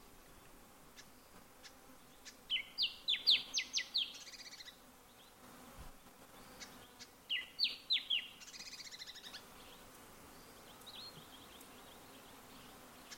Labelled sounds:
Grey Sunbird (Cyanomitra veroxii)
- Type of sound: call
- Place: Port Alfred, Western District, Eastern Cape, South Africa
- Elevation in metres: 110
- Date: 2016-08-27 11:30
- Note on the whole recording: Bird heard calling and making the warning call in between. Recorded the bird in thick bush on the edge of a forest type habitat near a small perennial stream